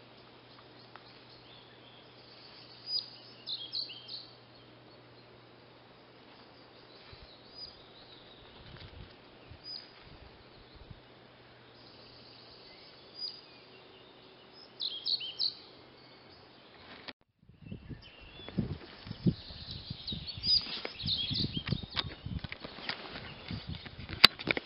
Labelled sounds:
Collared Flycatcher (Ficedula albicollis)
- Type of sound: song